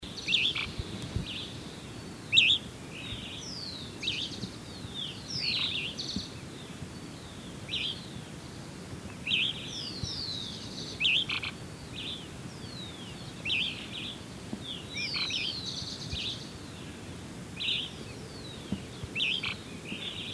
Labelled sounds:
White-crested Elaenia (Elaenia albiceps)
- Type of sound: dawn song
- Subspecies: griseigularis
- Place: Loja: 2 km E Cariamanga, Ecuador
- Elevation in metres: 2300
- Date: 1991-04-09 06:00